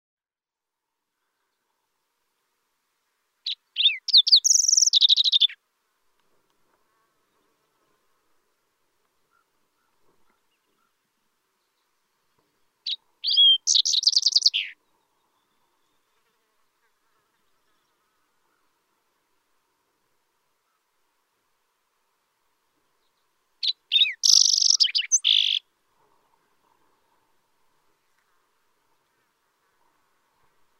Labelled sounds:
Green-tailed Towhee (Pipilo chlorurus)
- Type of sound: song
- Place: Deseret Land and Livestock Ranch, Rich County, Utah, United States
- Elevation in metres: 2100
- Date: 2013-06-01 11:00
- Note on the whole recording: Bird singing in scrub and bushes on a ridge (Bull Nelson). Warm and calm day. Recording equipment: Telinga Pro 7 Dat mic, sound devices 702. Thanks to the Fenimores for taking me there!